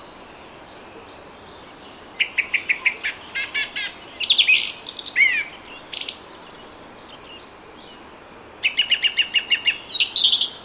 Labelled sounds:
Song Thrush (Turdus philomelos)
- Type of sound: song